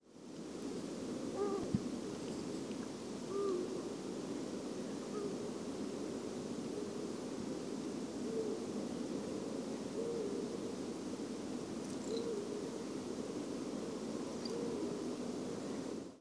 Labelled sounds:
Eurasian Eagle-Owl (Bubo bubo)
- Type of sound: song
- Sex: female
- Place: Umeå stad, Västerbottens län, Sweden
- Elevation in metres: 10
- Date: 2020-03-14 19:30